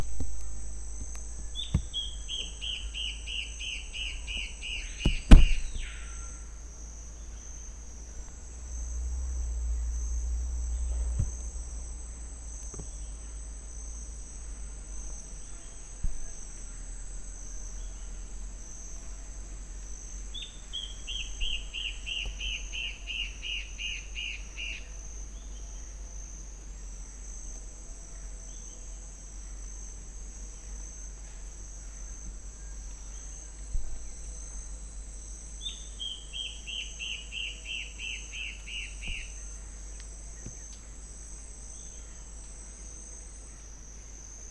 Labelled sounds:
Yellow-browed Antbird (Hypocnemis hypoxantha)
- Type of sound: song
- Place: Anavilhanas Jungle Lodge, municipality of Novo Airão, Rio Negro, Brazil
- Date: 2009-04-06
- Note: track T1952